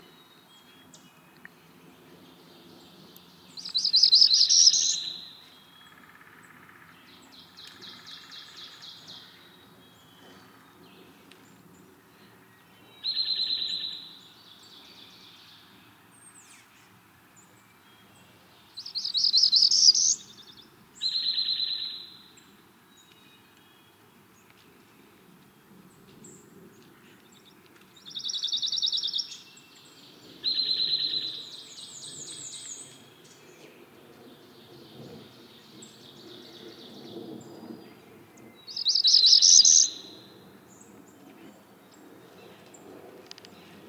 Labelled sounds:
Northern Parula (Setophaga americana)
- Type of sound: song
- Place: Lancy Brook Wetlands Brookline / Mason, Hillsborough County, New Hampshire, United States
- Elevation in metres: 110
- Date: 2021-05-09 07:00